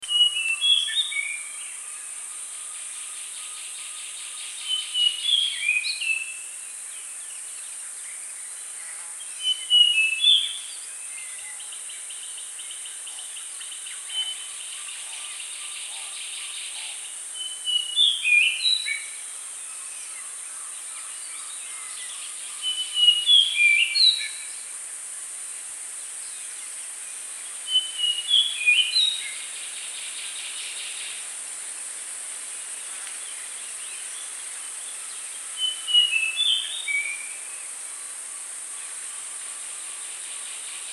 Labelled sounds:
Olive-flanked Ground Robin (Cossypha anomala)
- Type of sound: song
- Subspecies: macclounii
- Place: Chowo Forest patch, Nyika NP, Malawi
- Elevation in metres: 2200
- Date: 2015-12-02 09:49